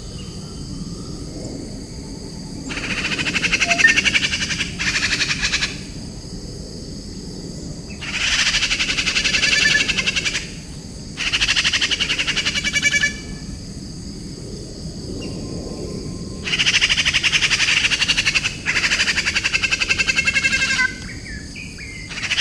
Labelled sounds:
Malayan Black Magpie (Platysmurus leucopterus)